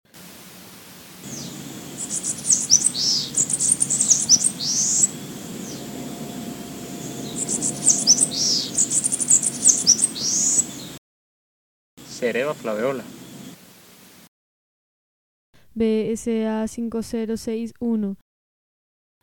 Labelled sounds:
Bananaquit (Coereba flaveola)
- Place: Isla de Tierra Bomba, Colombia
- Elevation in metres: 100
- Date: 1996-01-08